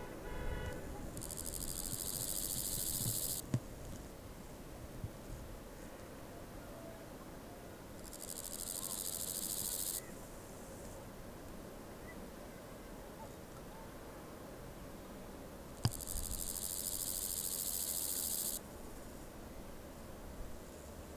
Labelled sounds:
Omocestus raymondi